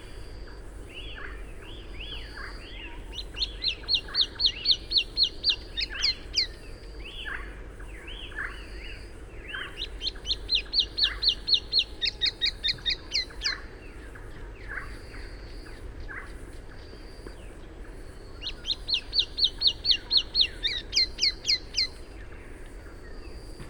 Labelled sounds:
Brown-backed Honeyeater (Ramsayornis modestus)
- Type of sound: song